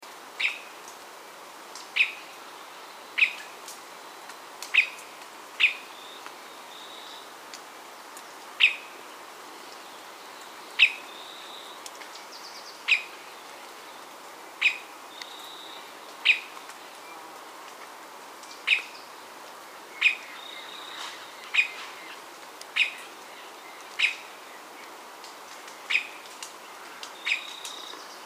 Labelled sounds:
White-shouldered Fire-eye (Pyriglena leucoptera)
- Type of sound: call
- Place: Intervales State Park. Carmo road, Brazil
- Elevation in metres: 900
- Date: 2002-08-13 11:26